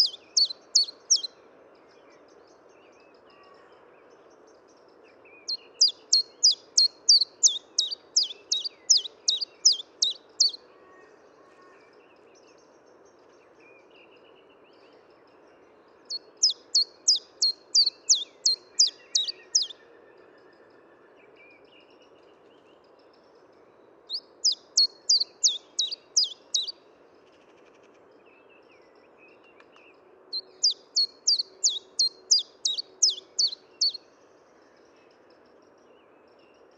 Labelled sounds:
Common Chiffchaff (Phylloscopus collybita)
- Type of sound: song